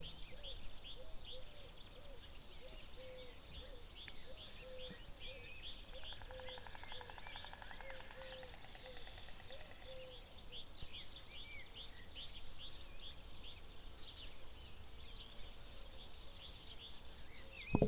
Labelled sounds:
Great Tit (Parus major)
- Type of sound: call, song
- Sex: male
- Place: Herdade do Zambujal, Portugal
- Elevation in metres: 10
- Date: 2023-03-19 11:03